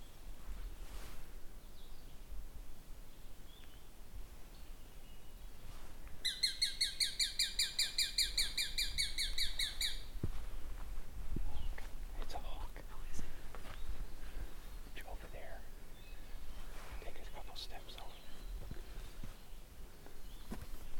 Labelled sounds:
Sharp-shinned Hawk (Accipiter striatus)